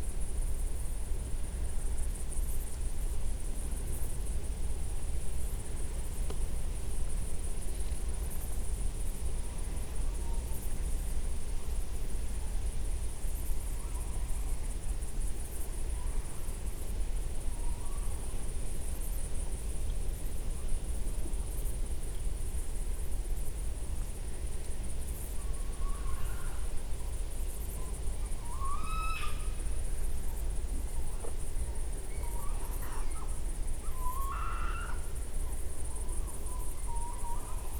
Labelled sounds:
Tawny Owl (Strix aluco)